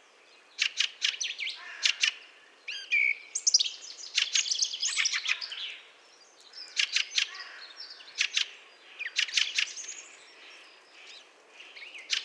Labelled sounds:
Fieldfare (Turdus pilaris)
- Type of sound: song